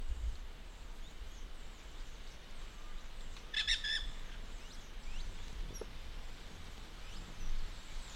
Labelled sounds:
Dusky-headed Parakeet (Aratinga weddellii)
- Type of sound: call, song
- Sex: female, male
- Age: adult
- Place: San Joaquin (near Puerto Ustarez), Mamore, Departamento del Beni, Bolivia
- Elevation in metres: 140
- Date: 2021-08-13 10:44
- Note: just single call